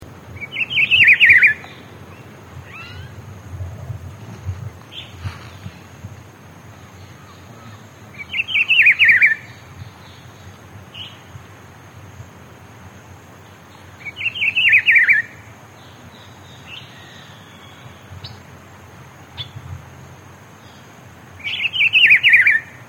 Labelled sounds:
Rufous-browed Peppershrike (Cyclarhis gujanensis)
- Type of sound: song
- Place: General location in Beni department, Beni, Bolivia
- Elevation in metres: 125
- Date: 1998-06-19 16:20